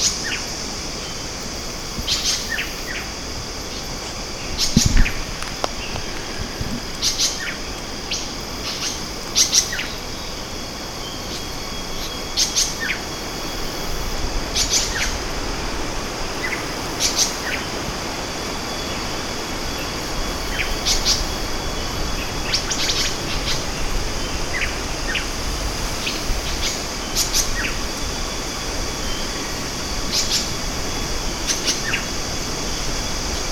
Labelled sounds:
Golden Monarch (Carterornis chrysomela)
- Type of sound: song